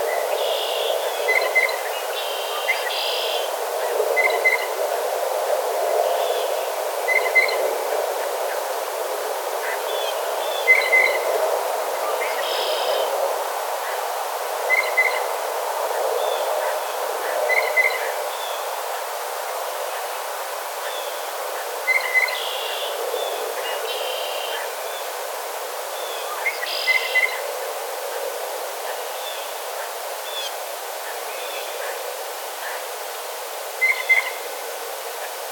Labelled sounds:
Blue Jay (Cyanocitta cristata)